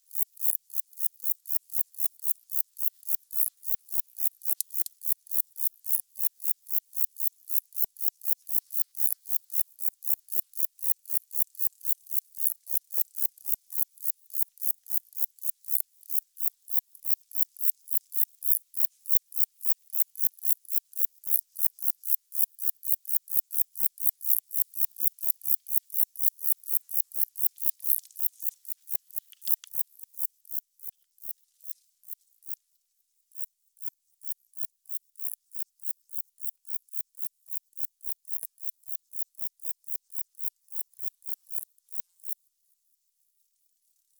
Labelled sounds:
Metrioptera saussuriana
- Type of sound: calling song